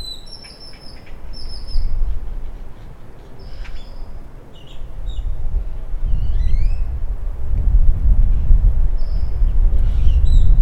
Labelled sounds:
Great-tailed Grackle (Quiscalus mexicanus)